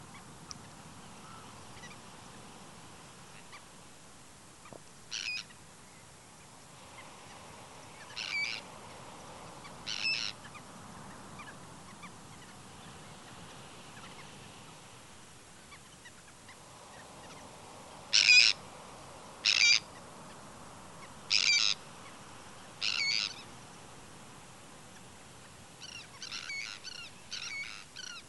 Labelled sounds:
Sandwich Tern (Thalasseus sandvicensis)
- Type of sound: call
- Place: Coddstown, Wexford, County Wexford, Ireland
- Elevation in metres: 0
- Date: 2022-05-02 07:00